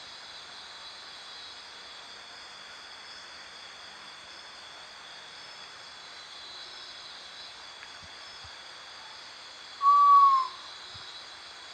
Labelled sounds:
Javan Frogmouth (Batrachostomus javensis)
- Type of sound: song